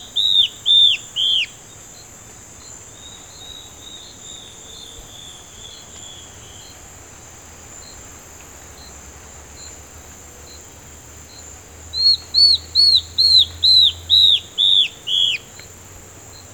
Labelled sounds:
Yellow-browed Antbird (Hypocnemis hypoxantha)
- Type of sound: song
- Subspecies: hypoxantha
- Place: Iranduba, Amazonas, Brazil
- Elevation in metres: 20
- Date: 2020-03-14 06:30